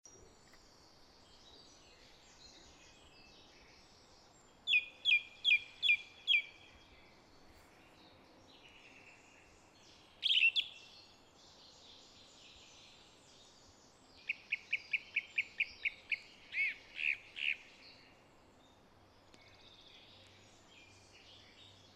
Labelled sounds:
Song Thrush (Turdus philomelos)
- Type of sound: song
- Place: Esparreguera, Catalonia, Spain
- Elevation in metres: 250
- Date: 2009-04-18 8:30